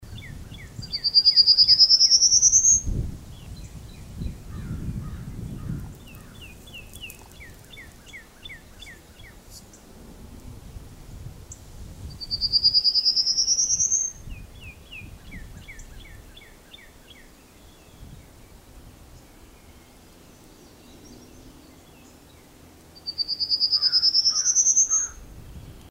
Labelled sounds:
Prairie Warbler (Setophaga discolor)
- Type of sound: song
- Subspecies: discolor
- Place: Seven Islands Wildlife Refuge, Knoxville, Tennessee, United States
- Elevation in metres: 150
- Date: 2011-05-01
- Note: Right above me in a cedar